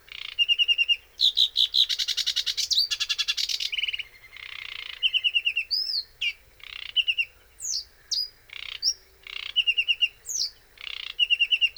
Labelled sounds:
Sedge Warbler (Acrocephalus schoenobaenus)
- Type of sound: song